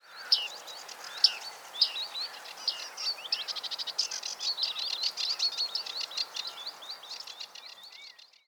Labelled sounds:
Bearded Reedling (Panurus biarmicus)
- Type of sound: call
- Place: Viikki-Vanhankaupunginlahti, Helsinki, Uusimaa, Finland
- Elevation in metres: 0
- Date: 2021-05-19 12:45
- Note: A flying bird passing by